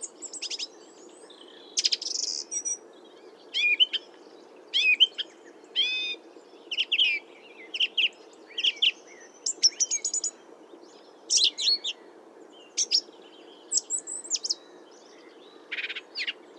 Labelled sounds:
Song Thrush (Turdus philomelos)